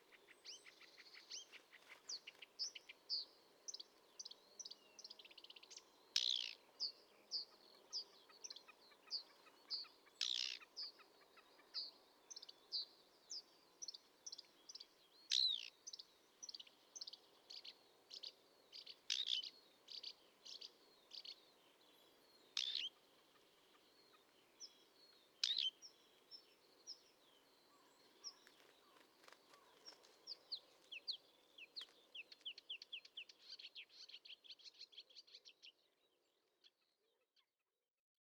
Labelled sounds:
Marsh Warbler (Acrocephalus palustris)
- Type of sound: alarm call